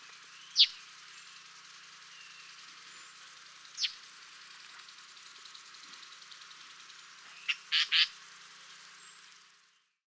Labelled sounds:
Southern Black Tit (Melaniparus niger)
- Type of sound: call